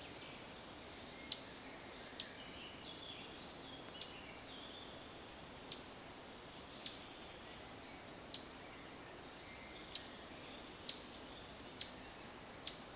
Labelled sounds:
Collared Flycatcher (Ficedula albicollis)